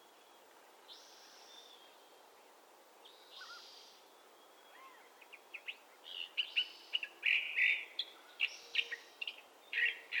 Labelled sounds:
California Thrasher (Toxostoma redivivum)
- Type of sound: song